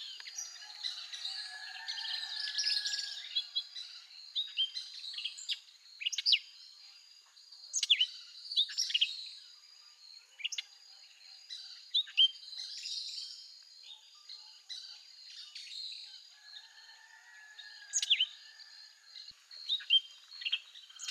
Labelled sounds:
Hooded Oriole (Icterus cucullatus)
- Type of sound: dawn song